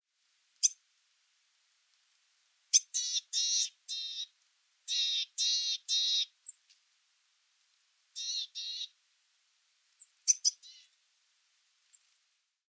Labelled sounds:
Willow Tit (Poecile montanus)
- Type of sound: call
- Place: Gmina Latowicz (near Budy Wielgoleskie), Powiat miński, Mazowieckie, Poland
- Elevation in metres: 160
- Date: 2020-12-25 13:30